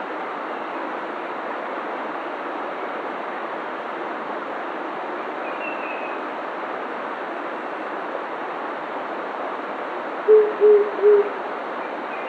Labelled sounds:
Amethyst Brown Dove (Phapitreron amethystinus)
- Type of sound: song